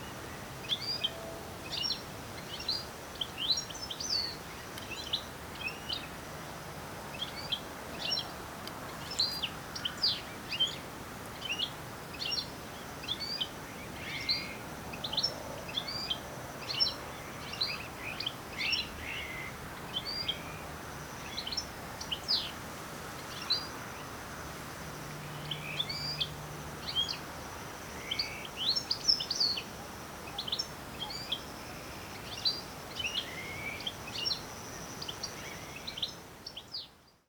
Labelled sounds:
European Goldfinch (Carduelis carduelis)